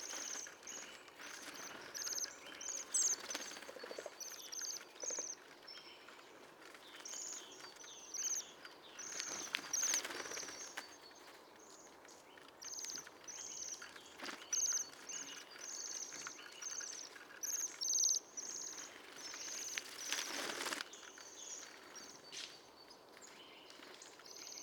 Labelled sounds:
Bohemian Waxwing (Bombycilla garrulus)
- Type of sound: call